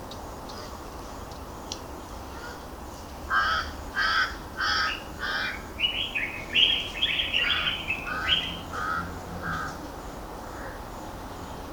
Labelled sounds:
Pied Crow (Corvus albus)
- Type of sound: call, flight call
- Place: Gwarinpa Estate, Abuja, Federal Capital Territory, Nigeria
- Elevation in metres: 460
- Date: 2020-12-02 06:30